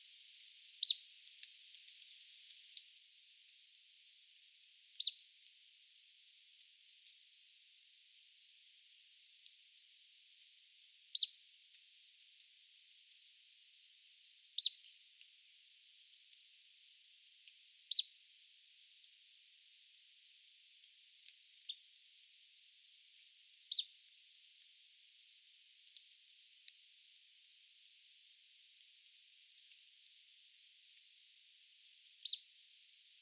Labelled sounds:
Ornate Flycatcher (Myiotriccus ornatus)
- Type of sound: call
- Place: El Oro: upper Buenaventura reserve, Ecuador
- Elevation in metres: 900
- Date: 2015-07-10 08:00